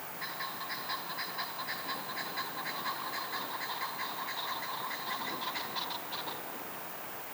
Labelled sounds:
Common Pheasant (Phasianus colchicus)
- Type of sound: alarm call, call, interaction calls
- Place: Gif-sur-Yvette, Essonne, Île-de-France, France
- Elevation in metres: 70
- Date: 2020-03-01 19:30